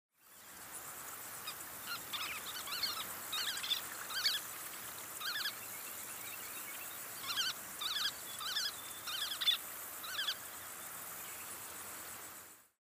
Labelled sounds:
Least Tern (Sternula antillarum)
- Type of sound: call
- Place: Pea Island National Wildlife Refuge, Dare County, North Carolina, United States
- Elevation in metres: 0
- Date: 2015-07-09 14:23